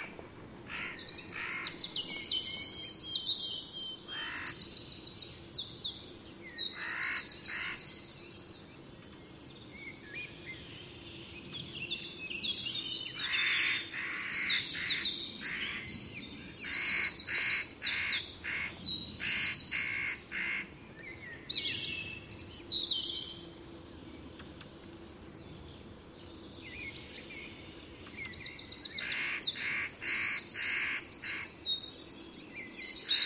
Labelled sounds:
Spotted Nutcracker (Nucifraga caryocatactes)
- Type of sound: call